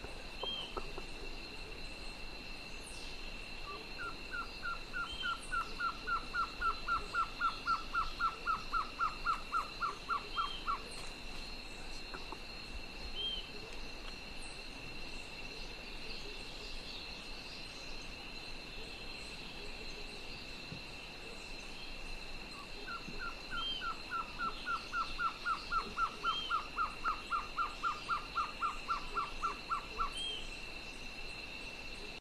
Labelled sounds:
Gartered Trogon (Trogon caligatus)
- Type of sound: Song